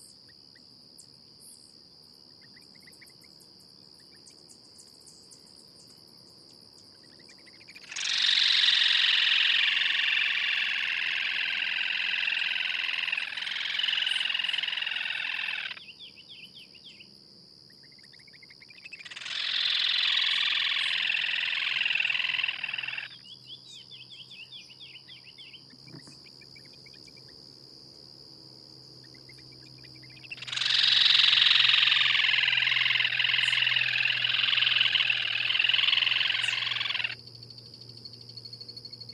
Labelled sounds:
White-throated Crake (Laterallus albigularis)
- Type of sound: song